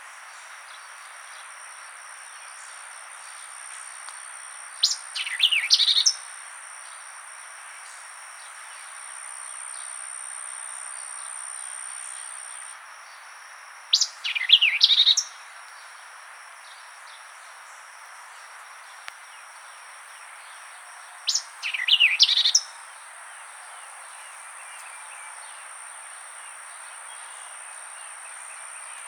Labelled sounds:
White-eyed Vireo (Vireo griseus)
- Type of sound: song